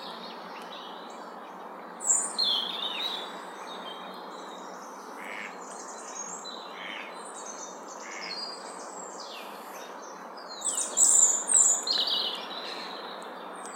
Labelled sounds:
European Robin (Erithacus rubecula)
- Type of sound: song